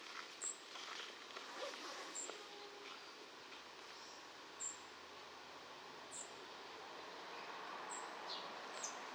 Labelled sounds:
Spotted Flycatcher (Muscicapa striata)
- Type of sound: begging call, call
- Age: juvenile
- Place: Tartu, Tartu City, Tartu maakond, Estonia
- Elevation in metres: 70
- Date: 2020-07-06 21:00